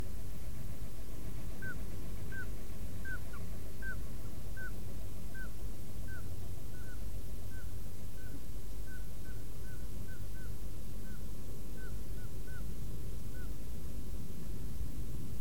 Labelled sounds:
Common Scoter (Melanitta nigra)
- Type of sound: flight call, nocturnal flight call
- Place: Great Britain (near Hunmanby), North Yorkshire, England, United Kingdom
- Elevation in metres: 60
- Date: 2022-03-29 00:14